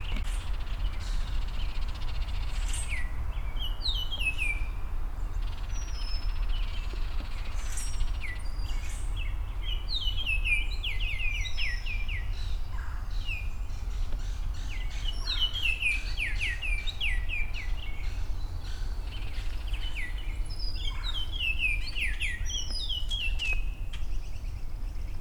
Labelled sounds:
Baltimore Oriole (Icterus galbula)
- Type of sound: song
- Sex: male
- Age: adult
- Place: Point Pelee National Park (near Wheatley), Essex County, Ontario, Canada
- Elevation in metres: 180
- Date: 2023-05-08 06:40
- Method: in the hand